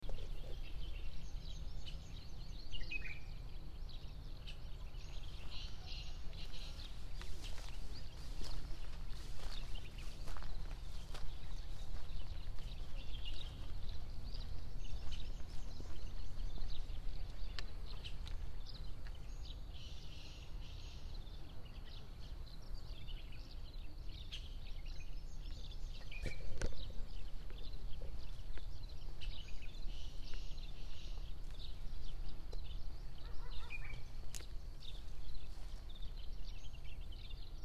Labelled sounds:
Sind Woodpecker (Dendrocopos assimilis)
- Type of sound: call
- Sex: female, male
- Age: adult
- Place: روستای شبتار, استان هرمزگان, Iran
- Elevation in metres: 40
- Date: 2019-04-15 08:11